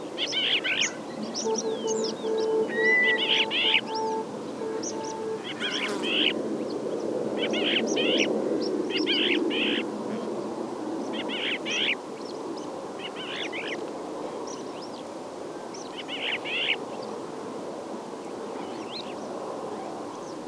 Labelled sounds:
Crested Lark (Galerida cristata)
- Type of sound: flight call
- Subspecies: magna
- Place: Aitbuzum, Kazakhstan
- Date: 2011-04-06